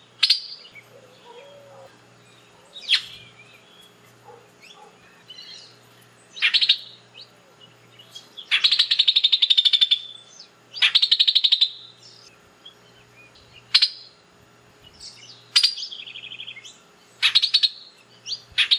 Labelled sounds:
Variable Oriole (Icterus pyrrhopterus)
- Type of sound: song
- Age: adult
- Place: Reserva do Setor Sítio de Recreio Caraíbas-Goiânia, Goiás, Brazil
- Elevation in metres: 750
- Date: 2020-03-29 7:14